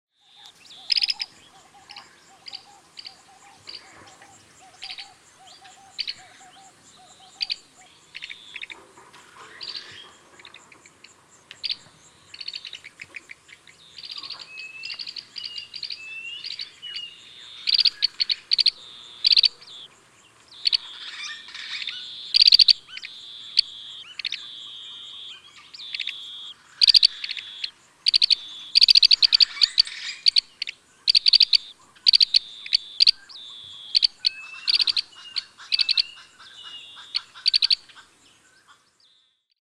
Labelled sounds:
African Green Bee-eater (Merops viridissimus)
- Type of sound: call
- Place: Janjanbureh, Janjanbureh, Central River, Gambia
- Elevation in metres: 10
- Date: 2018-06-23 11:00